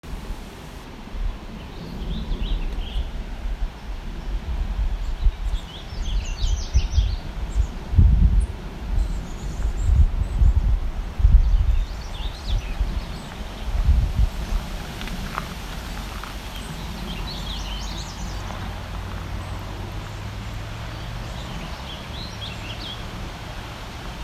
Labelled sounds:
Chestnut-sided Warbler (Setophaga pensylvanica)
- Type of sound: song
- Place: South Mesa Trailhead, Boulder County, Colorado, United States
- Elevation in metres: 1700
- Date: 2018-06-22 14:40